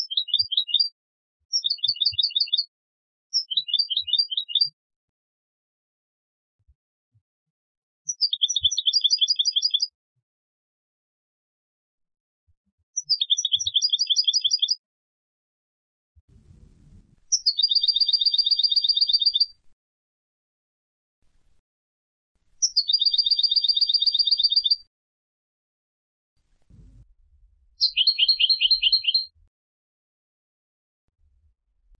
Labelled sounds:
European Goldfinch (Carduelis carduelis)
- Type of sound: song